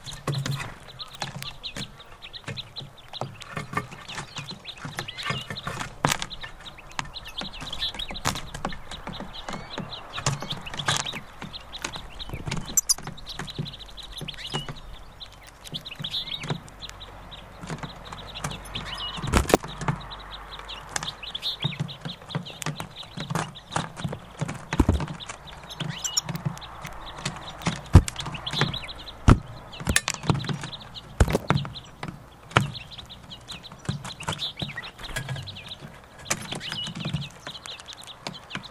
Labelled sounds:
European Goldfinch (Carduelis carduelis)